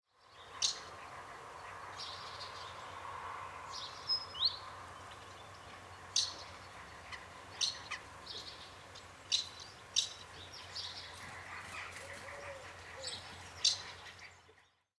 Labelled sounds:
Eurasian Crag Martin (Ptyonoprogne rupestris)
- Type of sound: flight call
- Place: Cordes-sur-Ciel, Tarn, Occitanie, France
- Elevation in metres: 280
- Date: 2022-03-07 10:15